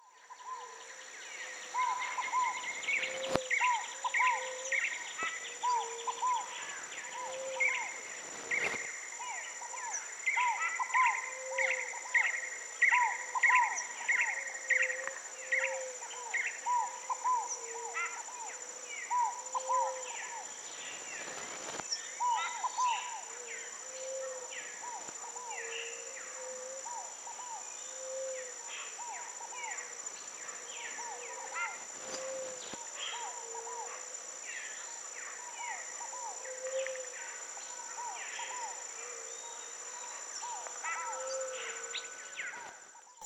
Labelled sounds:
Scaled Dove (Columbina squammata)
- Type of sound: song
- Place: Caño Orosi, Finca Candalayes, Vereda Candalayes, Trinidad, Casanare, Colombia
- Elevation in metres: 180
- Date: 2012-07-15 08:00
- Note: Sabana.Reference:OHMJPLLPB810